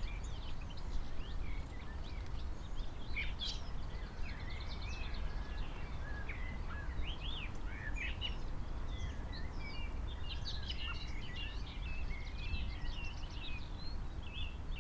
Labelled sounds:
Common Blackbird (Turdus merula)